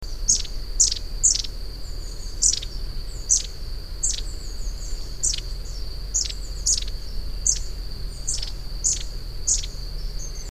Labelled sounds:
Long-tailed Tit (Aegithalos caudatus)
- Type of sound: Call
- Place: F65 - VILLELONGUE, Hiou, France
- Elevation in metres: 1000
- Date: 2010-06-17